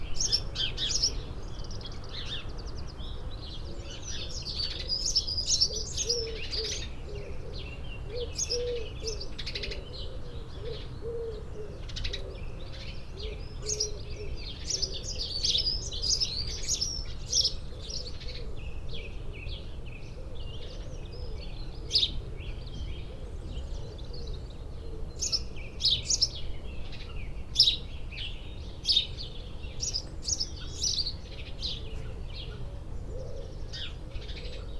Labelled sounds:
House Sparrow (Passer domesticus)
- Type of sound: call
- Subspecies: domesticus
- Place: Ryedale District, (near Helperthorpe), North Yorkshire, England, United Kingdom
- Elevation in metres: 80
- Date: 2020-02-17 06:50